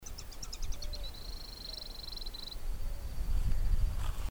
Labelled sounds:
Lark-like Brushrunner (Coryphistera alaudina)
- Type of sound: pm
- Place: Campo Avalos, Casco Cambai, Monte Caseros, Corrientes, Argentina
- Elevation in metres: 80
- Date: 2010-08-19